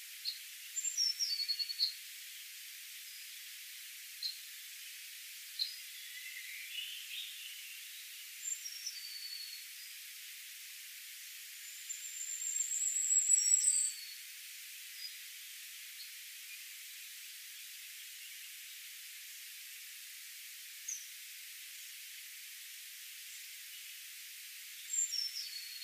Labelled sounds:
Eurasian Blue Tit (Cyanistes caeruleus)